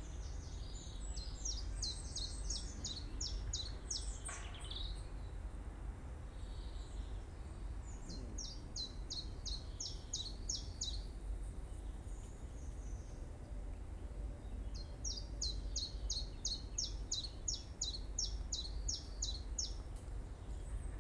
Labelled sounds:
Common Chiffchaff (Phylloscopus collybita)
- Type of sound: song